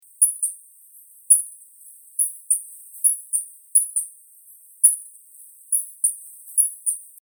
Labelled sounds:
Turquoise Tanager (Tangara mexicana)
- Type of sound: call
- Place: Finca San Jorge, Morelia/Caquetá, Colombia
- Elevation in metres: 240
- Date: 2020-04-18 15:00